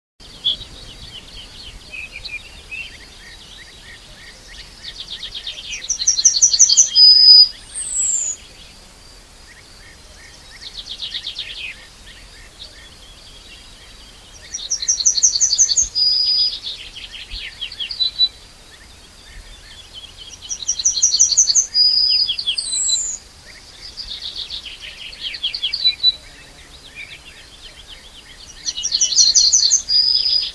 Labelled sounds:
Yellowhammer (Emberiza citrinella)
- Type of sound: song
- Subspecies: erythrogenys
- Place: Kalavashtitsa, Strelcha, Pazardzhik Province, Bulgaria
- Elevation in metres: 500
- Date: 2015-05-16 10:21